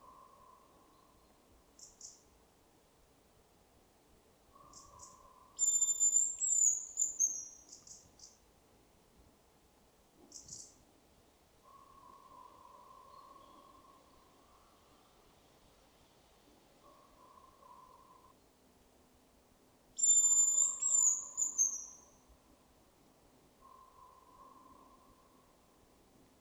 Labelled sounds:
Hazel Grouse (Tetrastes bonasia)
- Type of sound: song